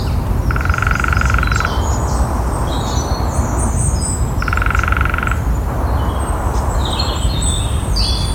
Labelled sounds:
Lesser Spotted Woodpecker (Dryobates minor)
- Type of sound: drumming
- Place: undisclosed, United Kingdom
- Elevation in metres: 0